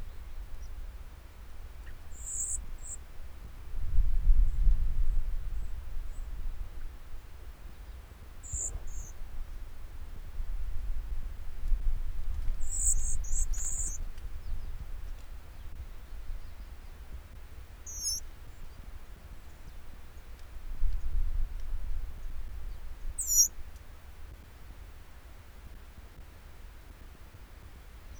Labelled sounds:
Spotted Towhee (Pipilo maculatus)
- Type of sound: call